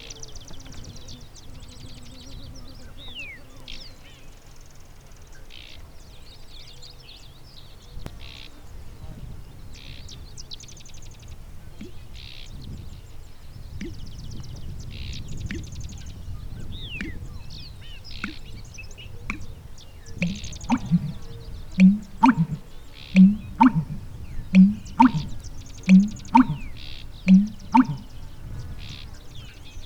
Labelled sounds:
American Bittern (Botaurus lentiginosus)
- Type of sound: song